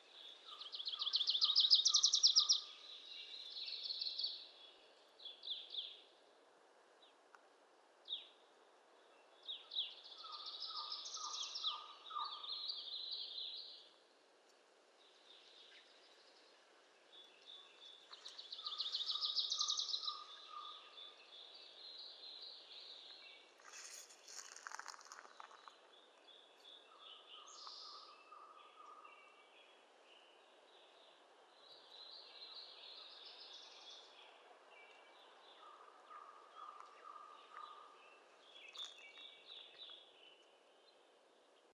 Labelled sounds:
Mountain Trogon (Trogon mexicanus)
- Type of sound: song